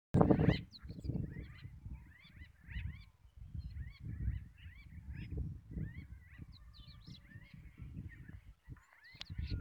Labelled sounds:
White-fronted Bee-eater (Merops bullockoides)
- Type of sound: flight call
- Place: kwakilusu, oloitoktok, Kenya
- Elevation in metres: 1400
- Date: 2017-06-22 07:53